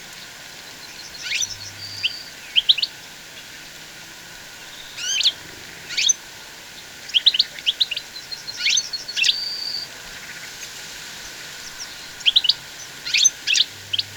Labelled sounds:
European Goldfinch (Carduelis carduelis)